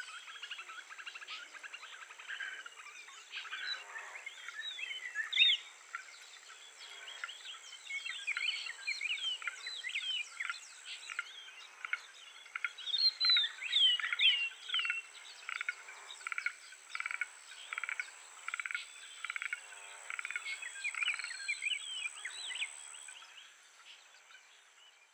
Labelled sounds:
White-browed Robin-Chat (Cossypha heuglini)
- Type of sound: song